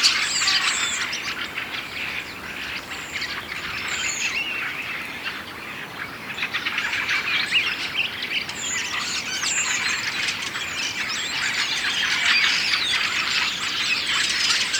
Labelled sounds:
Fieldfare (Turdus pilaris)